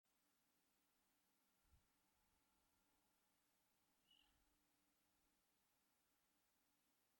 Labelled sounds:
Water Rail (Rallus aquaticus)
- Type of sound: nocturnal flight call
- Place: Great Britain (near Nafferton), East Riding of Yorkshire, England, United Kingdom
- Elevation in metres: 10
- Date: 2020-04-04 23:03